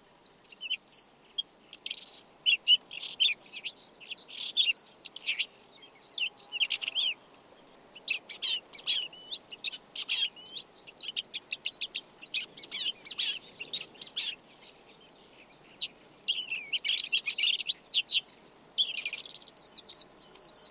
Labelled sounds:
Red-backed Shrike (Lanius collurio)